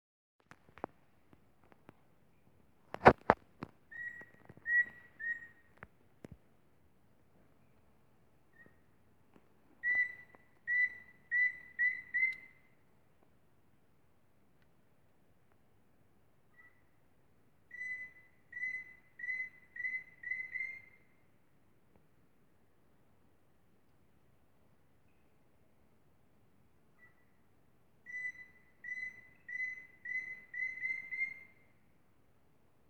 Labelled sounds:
Chestnut-naped Antpitta (Grallaria nuchalis)
- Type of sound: song
- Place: RNA Fuertesi, near Cajamarca, Tolima, Colombia
- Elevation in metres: 3100
- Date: 2016-07-01 11:00